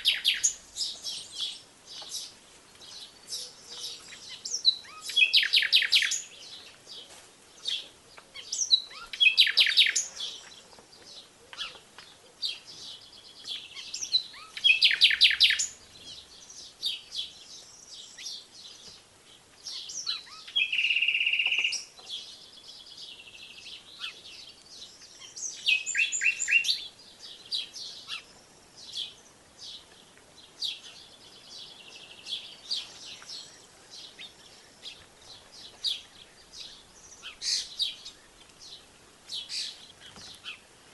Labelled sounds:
House Sparrow (Passer domesticus)